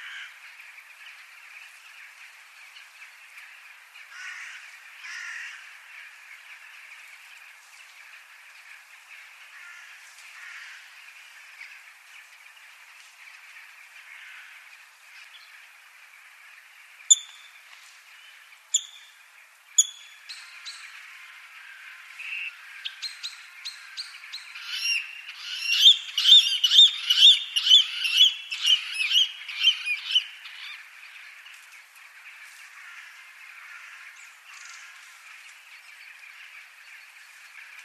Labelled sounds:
Water Rail (Rallus aquaticus)
- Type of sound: call